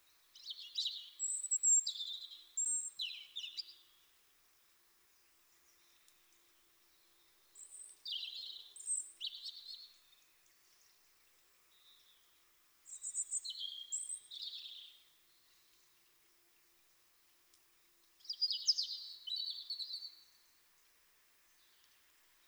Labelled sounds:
European Robin (Erithacus rubecula)